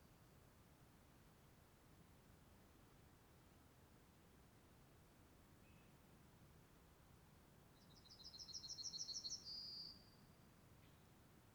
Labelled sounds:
Yellowhammer (Emberiza citrinella)
- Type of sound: song